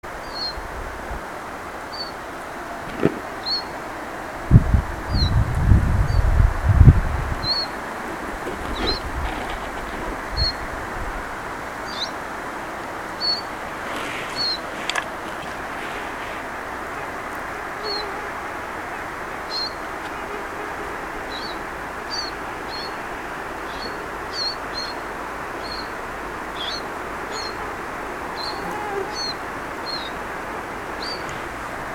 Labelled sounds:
Common Chiffchaff (Phylloscopus collybita)
- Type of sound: call
- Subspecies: tristis
- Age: juvenile
- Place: Khonuu, Momskiy Natsional'nyy Ulus, Sakha Republic, Russian Federation
- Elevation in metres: 200
- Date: 2018-07-19 10:30